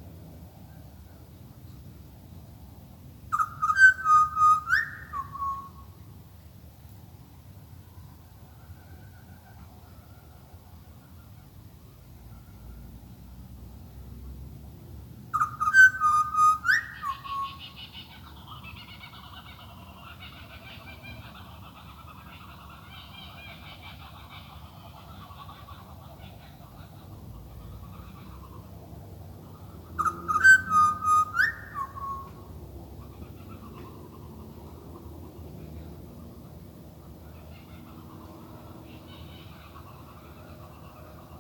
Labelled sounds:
Pied Butcherbird (Cracticus nigrogularis)
- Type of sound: dawn song